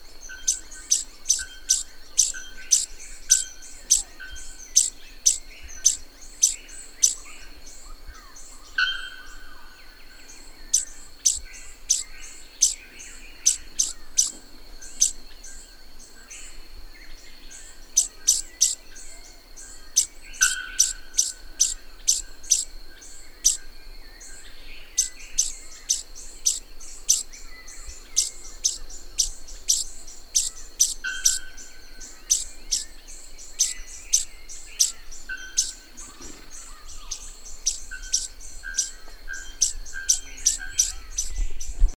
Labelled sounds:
Purple-crowned Plovercrest (Stephanoxis loddigesii)
- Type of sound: song